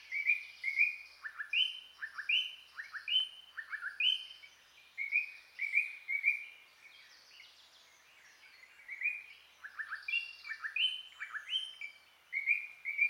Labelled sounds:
Rüppell's Robin-Chat (Cossypha semirufa)
- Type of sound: song